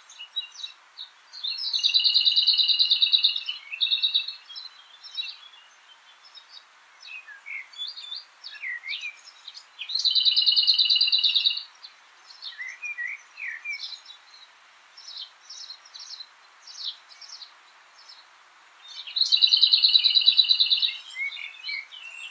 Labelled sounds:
Lesser Whitethroat (Curruca curruca)
- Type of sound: song